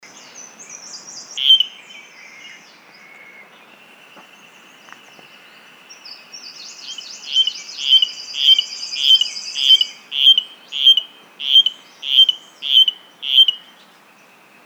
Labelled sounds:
Sichuan Bush Warbler (Locustella chengi)
- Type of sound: song
- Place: Longcanggou, Yingjing, Sichuan, China
- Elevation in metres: 1800
- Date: 2014-05-31 13:06
- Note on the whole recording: Same individual as XC183654